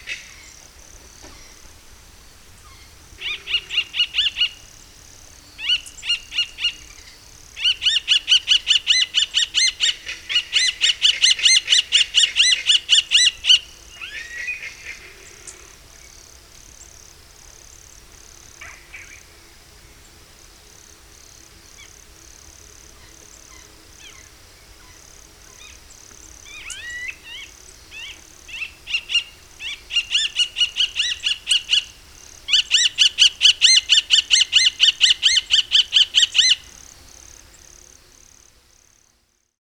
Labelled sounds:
Roadside Hawk (Rupornis magnirostris)
- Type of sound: call